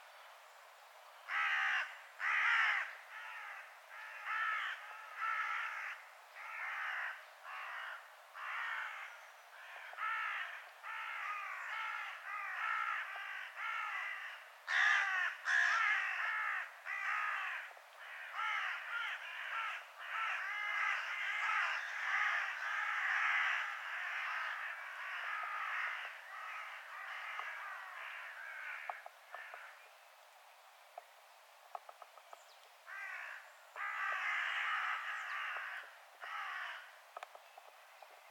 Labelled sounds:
Carrion Crow (Corvus corone)
- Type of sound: flight call
- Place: Buros, Pyrénées-Atlantiques, Nouvelle-Aquitaine, France
- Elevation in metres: 200
- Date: 2021-04-13 12:00